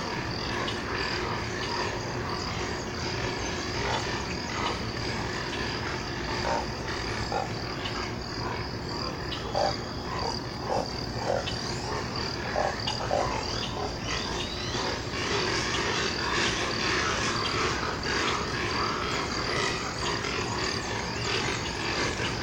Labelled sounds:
Neotropic Cormorant (Nannopterum brasilianum)
- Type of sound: song